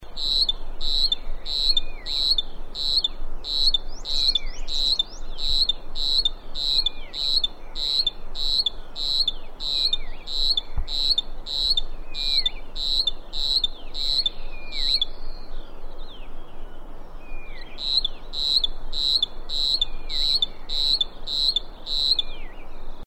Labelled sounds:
Russet Bush Warbler (Locustella mandelli)
- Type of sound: song
- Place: Mandala Pass, Arunachal Pradesh, India
- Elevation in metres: 2000
- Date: 2011-04-15 08:30
- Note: Usually treated Bradypterus mandelli